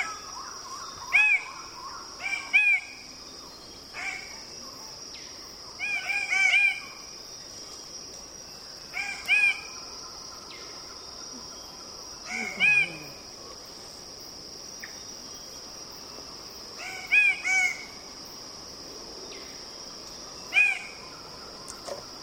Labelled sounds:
Red Bird-of-paradise (Paradisaea rubra)
- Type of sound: call